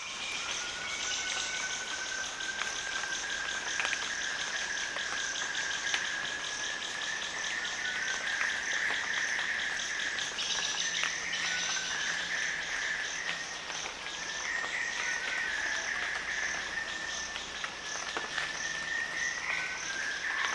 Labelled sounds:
Sri Lanka Spurfowl (Galloperdix bicalcarata)
- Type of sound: song
- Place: Sinharaja Forest Reserve, Sri Lanka
- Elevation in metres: 650
- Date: 2014-05-29 07:30